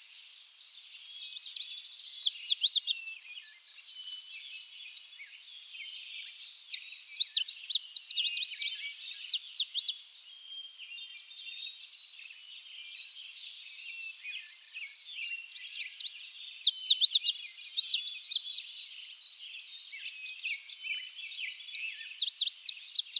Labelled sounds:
Red-faced Warbler (Cardellina rubrifrons)